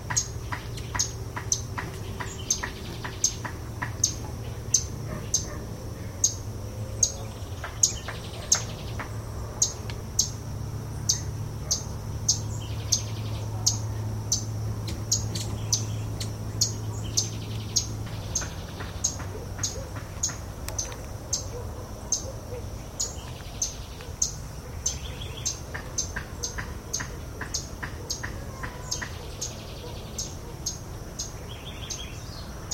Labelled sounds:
Tropical Parula (Setophaga pitiayumi)
- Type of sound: call